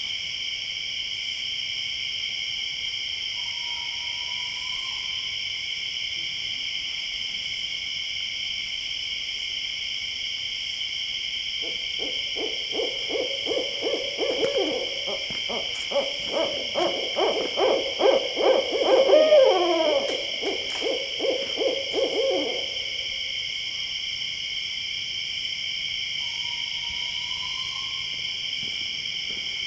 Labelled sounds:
Barred Owl (Strix varia)